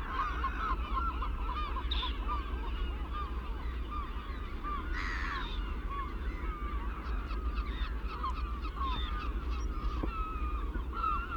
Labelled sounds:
Black-headed Gull (Chroicocephalus ridibundus)